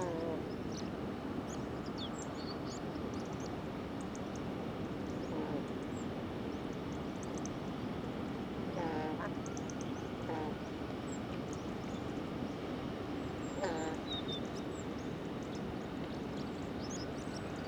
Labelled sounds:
Brant Goose (Branta bernicla)
- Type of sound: call